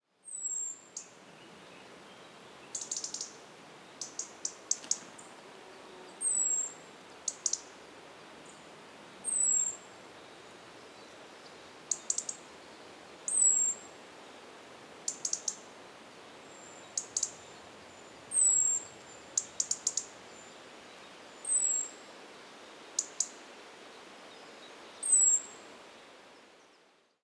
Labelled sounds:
European Robin (Erithacus rubecula)
- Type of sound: alarm call
- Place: Gmina Stryszawa (near Lachowice), Powiat suski, Małopolskie, Poland
- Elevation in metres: 550
- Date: 2021-07-10 13:05